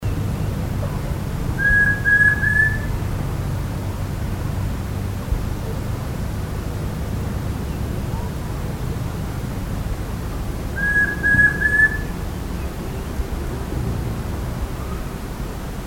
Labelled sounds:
Rufous-faced Antpitta (Grallaria erythrotis)
- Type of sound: song
- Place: Cochabamba: Tablas Monte road 4, Bolivia
- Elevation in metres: 2660
- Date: 2023-01-18 18:53